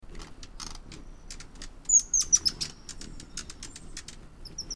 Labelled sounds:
Rufous-tailed Hummingbird (Amazilia tzacatl)
- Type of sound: call
- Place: Puntarenas, Costa Rica
- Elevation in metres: 1400
- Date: 2013-05-27 11:05
- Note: interaction call in flight at feeder